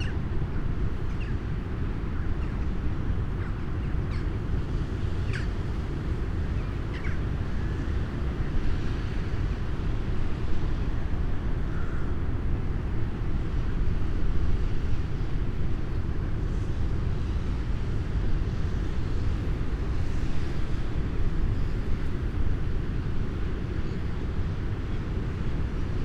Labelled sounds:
Western Jackdaw (Coloeus monedula)